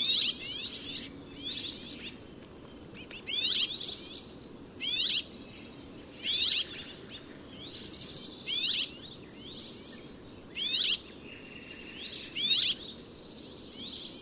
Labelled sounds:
Rock Sparrow (Petronia petronia)
- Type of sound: song